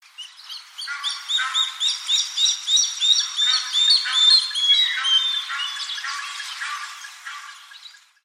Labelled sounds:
Water Thick-knee (Burhinus vermiculatus)
- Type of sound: call
- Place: Port Alfred, Eastern Cape, South Africa
- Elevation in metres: 0
- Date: 2017-08-08 14:30